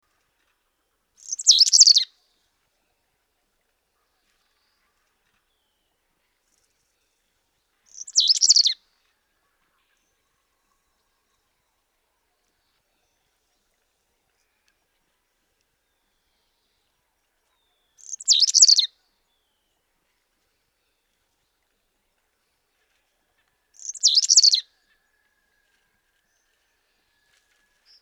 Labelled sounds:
Cinnamon-breasted Bunting (Emberiza tahapisi)
- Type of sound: song
- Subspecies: septemstriata
- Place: Jemma Valley, Ethiopia
- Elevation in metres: 1500
- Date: 2014-12-20 06:50
- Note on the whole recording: song from the same bird as in XC267525, in response to playback, while perched on a large boulder